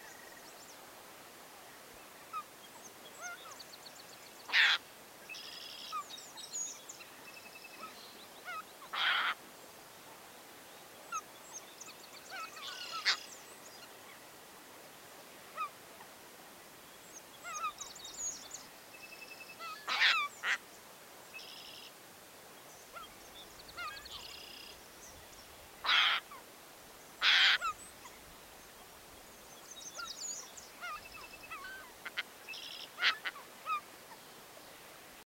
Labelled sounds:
Caspian Tern (Hydroprogne caspia)
- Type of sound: call